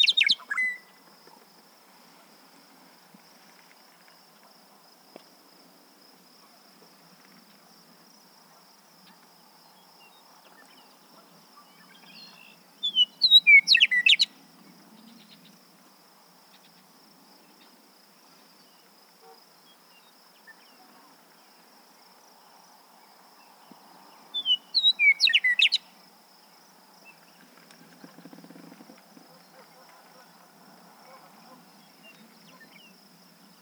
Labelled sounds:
Western Meadowlark (Sturnella neglecta)
- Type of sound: song